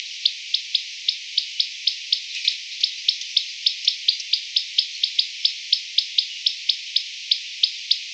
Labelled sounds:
African Firefinch (Lagonosticta rubricata)
- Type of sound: call
- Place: Morungole Forest Reserve, Kaabong District, Northern Region, Uganda
- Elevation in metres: 2500
- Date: 2016-07-31 07:30